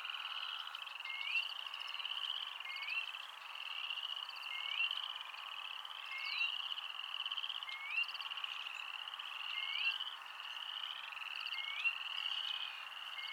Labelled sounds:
Sora (Porzana carolina)
- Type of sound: song